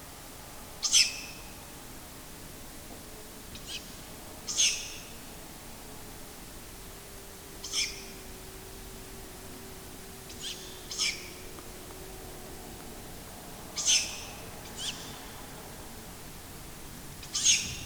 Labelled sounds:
Ural Owl (Strix uralensis)